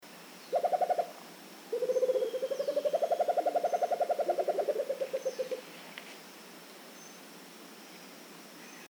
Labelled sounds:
Rufous-capped Motmot (Baryphthengus ruficapillus)
- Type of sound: duet, song
- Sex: female, male
- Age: adult
- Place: Reserva Ecológica dos Petroleiros, Tinguá, Nova Iguaçu, RJ, Brazil
- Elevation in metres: 100
- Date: 2016-05-17 17:30
- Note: Couple singing in duet (antiphonal song)